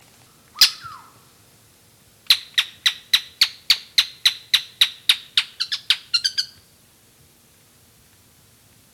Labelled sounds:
Canebrake Groundcreeper (Clibanornis dendrocolaptoides)
- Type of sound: call
- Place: Serra da Graciosa, Paraná, Brazil
- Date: 2004-08-08 07:45
- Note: ID certainty 100%. (Archiv. tape 333 side A track 11 seq. A)